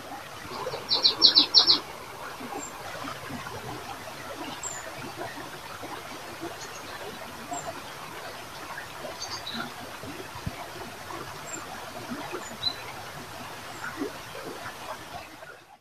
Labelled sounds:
Marsh Tit (Poecile palustris)
- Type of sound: song